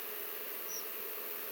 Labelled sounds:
European Pied Flycatcher (Ficedula hypoleuca)
- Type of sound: nocturnal flight call
- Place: Bardanac (near Pessac), Gironde, Nouvelle-Aquitaine, France
- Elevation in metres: 30
- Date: 2021-08-13 05:00